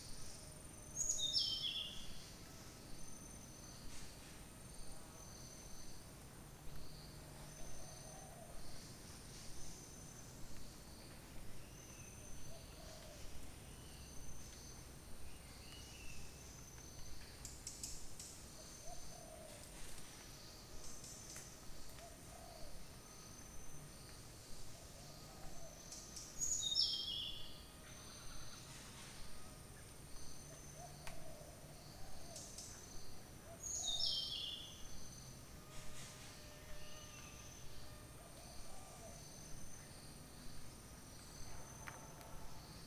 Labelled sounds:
Hainan Blue Flycatcher (Cyornis hainanus)
- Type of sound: song